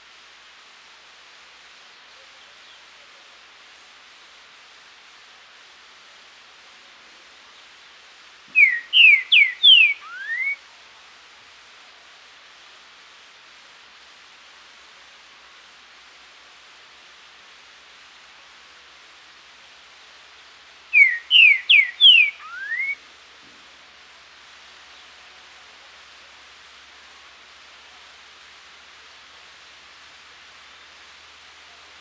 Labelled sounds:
Green-winged Saltator (Saltator similis)
- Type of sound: song